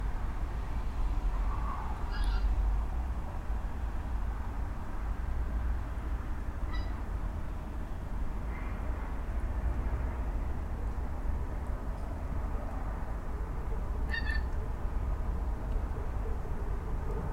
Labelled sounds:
Greater White-fronted Goose (Anser albifrons)
- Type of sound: nocturnal flight call
- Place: Jarrow, County Durham, Great Britain, United Kingdom
- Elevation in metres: 30
- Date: 2020-10-05 21:46